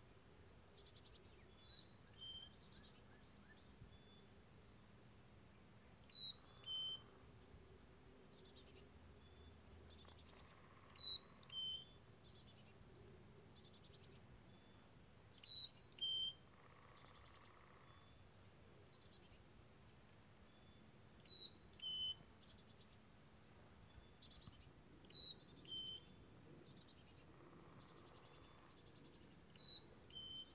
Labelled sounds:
Carolina Chickadee (Poecile carolinensis)